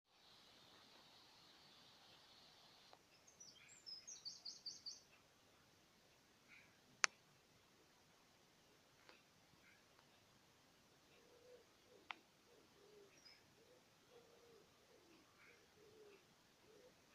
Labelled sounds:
Eurasian Wren (Troglodytes troglodytes)
- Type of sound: song, subsong
- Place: Saint-Quay-Portrieux, Côtes-d'Armor, Bretagne, France
- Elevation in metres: 20
- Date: 2017-08-04 07:40